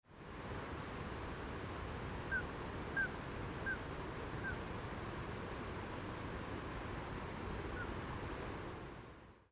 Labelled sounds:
Common Scoter (Melanitta nigra)
- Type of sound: nocturnal flight call
- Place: Holmfirth, West Yorkshire, England, United Kingdom
- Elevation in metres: 150
- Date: 2021-04-04 02:58